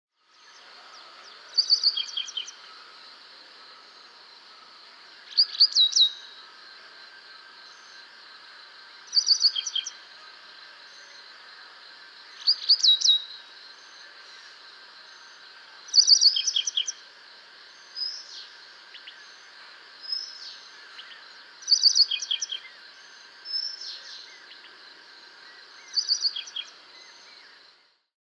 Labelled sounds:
White-browed Wagtail (Motacilla maderaspatensis)
- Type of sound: song
- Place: Thekkady, Idukki County, Kerala, India
- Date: 2017-04-14 6:00
- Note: Song at dawn. ID certainty 90%